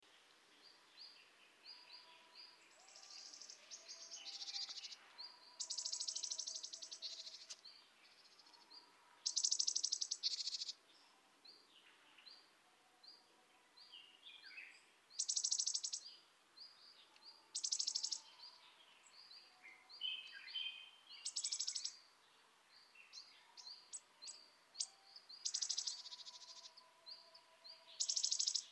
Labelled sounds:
Great Tit (Parus major)
- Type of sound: call
- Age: adult
- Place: Tianma Mountain, Shanghai, China
- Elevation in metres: 0
- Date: 2020-11-21 06:45